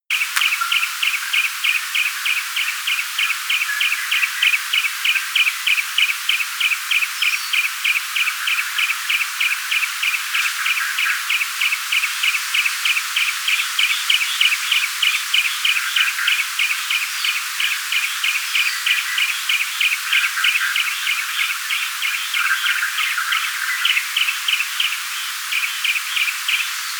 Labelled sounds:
Yellow-breasted Apalis (Apalis flavida)
- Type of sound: song
- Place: Kiwengwa-Pongwe forest_Kaskazini B, Unguja North Region, Zanzibar, Tanzania
- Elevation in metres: 29
- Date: 2021-01-26 15:12